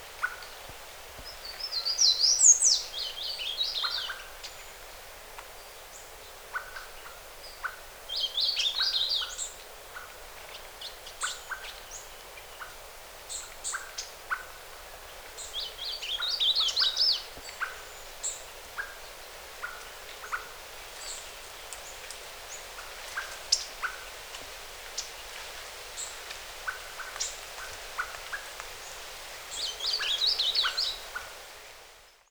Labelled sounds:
Blackish-blue Seedeater (Amaurospiza moesta)
- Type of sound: song